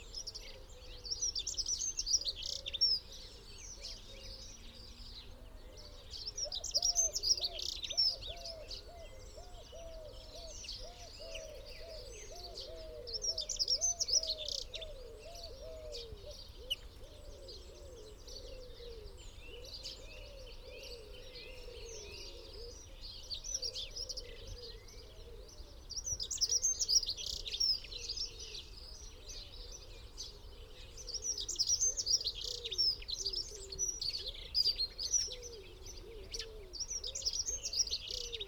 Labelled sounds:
Dunnock (Prunella modularis)
- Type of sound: song